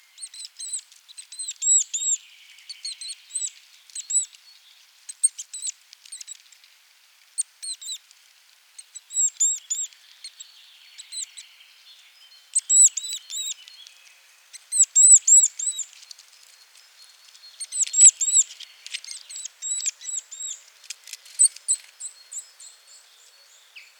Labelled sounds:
Eurasian Nuthatch (Sitta europaea)
- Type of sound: call
- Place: Kreisfreie Stadt Frankfurt am Main (near Frankfurt), Darmstadt, Hessen, Germany
- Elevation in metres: 110
- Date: 2021-04-14 13:30